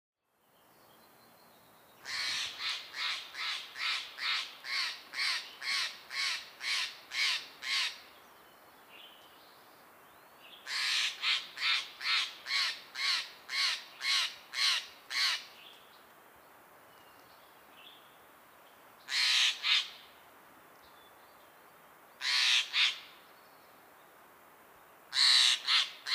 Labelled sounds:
Steller's Jay (Cyanocitta stelleri)
- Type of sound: call
- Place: Chapman Saddle Rd, Sierra County, California, United States
- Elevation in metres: 1700
- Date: 2022-05-23 07:19
- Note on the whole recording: lone bird, two call types, second at 1:24